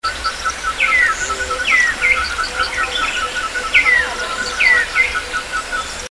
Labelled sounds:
African Emerald Cuckoo (Chrysococcyx cupreus)
- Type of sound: song
- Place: Lake Barombi Mbo, Cameroon
- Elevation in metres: 700
- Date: 2012-03-28
- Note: Singing from a distant tree behind the village